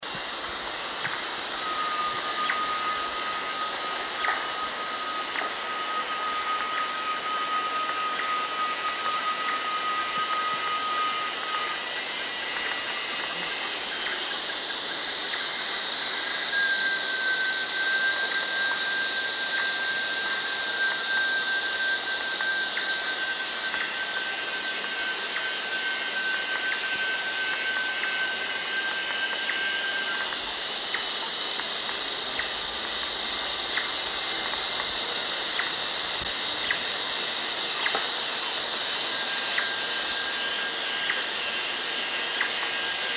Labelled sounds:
Brazilian Tinamou (Crypturellus strigulosus)
- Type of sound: song
- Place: Cristalino Jungle Lodge, MT, Brazil
- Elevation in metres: 260
- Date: 2000-09-15 15:30
- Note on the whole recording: Castanheiras trail - terra firme forest - two unusually long songs